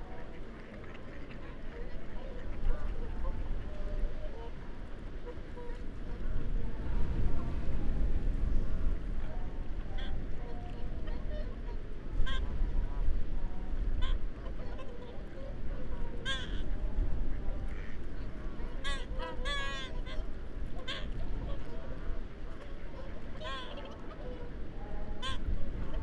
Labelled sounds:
Whooper Swan (Cygnus cygnus)